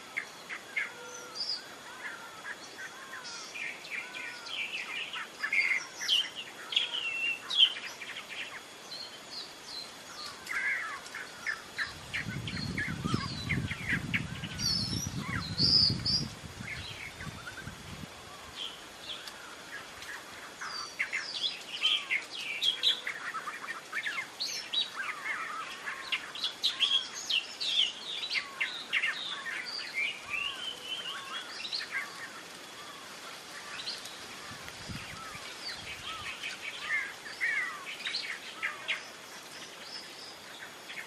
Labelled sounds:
Long-tailed Mockingbird (Mimus longicaudatus)